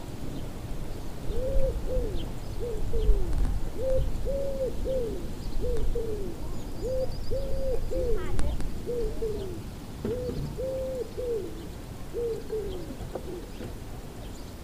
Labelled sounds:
Common Wood Pigeon (Columba palumbus)
- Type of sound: call
- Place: Tønder, Tønder Municipality, Region of Southern Denmark, Denmark
- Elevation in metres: 0
- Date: 2022-08-06 08:03